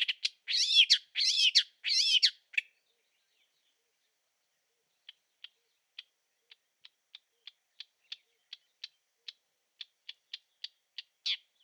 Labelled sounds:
Thick-billed Warbler (Arundinax aedon)
- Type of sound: song